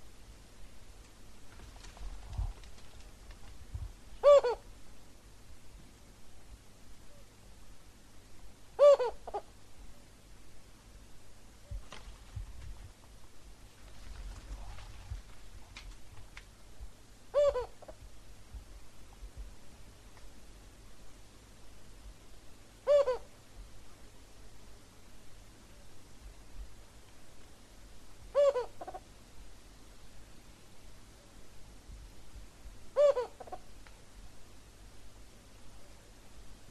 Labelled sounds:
Jocotoco Antpitta (Grallaria ridgelyi)